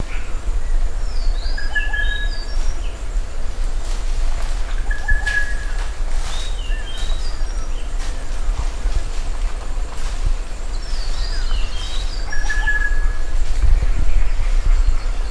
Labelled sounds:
Rufous Vanga (Schetba rufa)
- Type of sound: song
- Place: Ampijoroa Station, Ankarafonsika NP, Mahajanga Prov., Madagascar
- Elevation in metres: 70
- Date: 2020-12-20 09:30